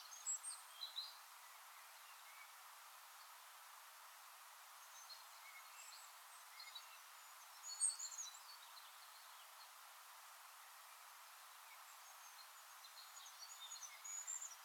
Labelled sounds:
European Robin (Erithacus rubecula)
- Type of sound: song